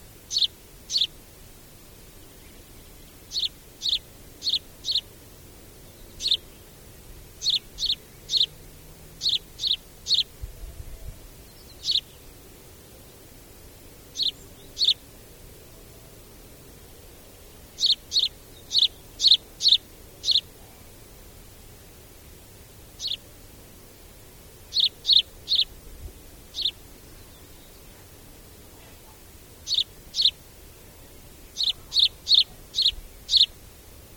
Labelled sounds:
House Sparrow (Passer domesticus)